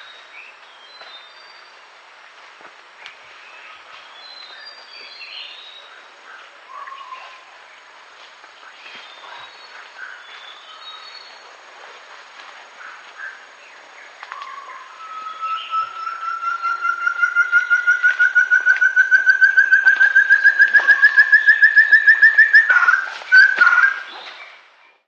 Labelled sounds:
Ferruginous Partridge (Caloperdix oculeus)
- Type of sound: song